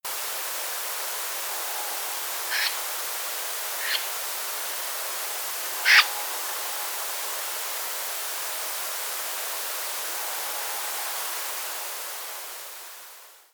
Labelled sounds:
Common Snipe (Gallinago gallinago)
- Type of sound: call, nocturnal flight call
- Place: Stuvika, Karlsøy, Troms og Finnmark, Norway
- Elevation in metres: 0
- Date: 2020-10-04 03:00
- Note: Overnight recording 70N, Telinga parabola on tripod pointing over the sea. 32 bit float and 96Khz wav > mp3